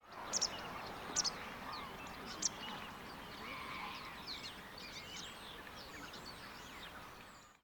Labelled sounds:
White Wagtail (Motacilla alba)
- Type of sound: flight call
- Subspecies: yarrellii
- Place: City of Canterbury (near Whitstable), Kent, England, United Kingdom
- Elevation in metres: 10
- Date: 2023-02-11 14:30